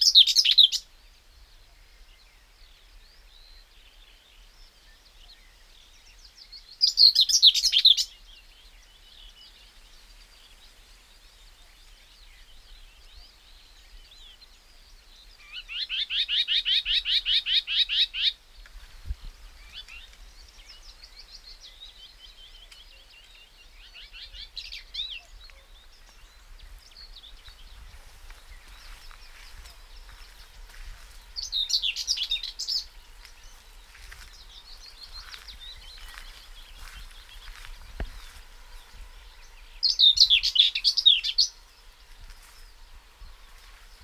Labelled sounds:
Common Whitethroat (Curruca communis)